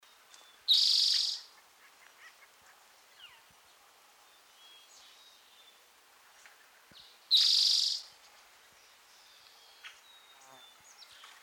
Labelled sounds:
Spotted Towhee (Pipilo maculatus)
- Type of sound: song
- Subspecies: megalonyx
- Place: Middle Peak, San Diego, California, United States
- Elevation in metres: 1500
- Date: 1998-05-19